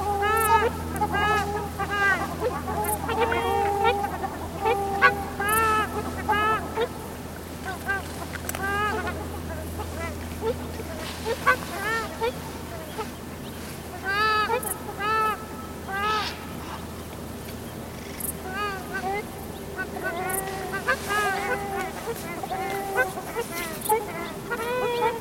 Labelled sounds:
Ruddy Shelduck (Tadorna ferruginea)